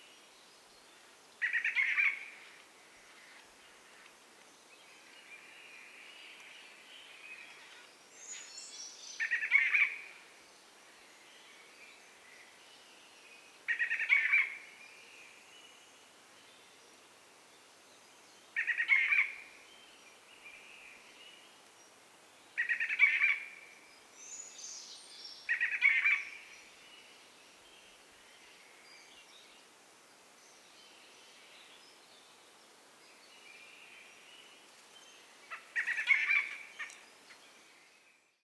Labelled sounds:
Reunion Bulbul (Hypsipetes borbonicus)